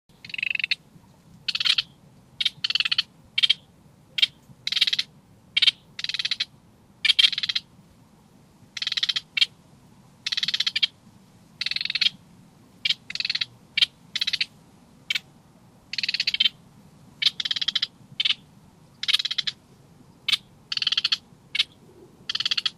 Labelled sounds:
Great Reed Warbler (Acrocephalus arundinaceus)
- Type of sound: call
- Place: Brandenburg (near Spreenhagen), Brandenburg, Germany
- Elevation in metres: 40
- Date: 2017-08-06 05:42